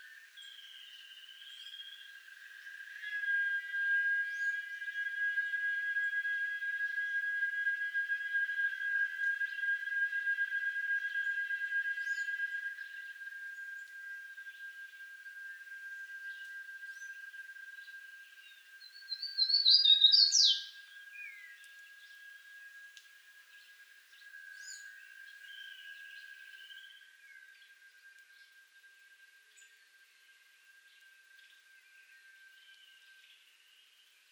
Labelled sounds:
Fan-tailed Warbler (Basileuterus lachrymosus)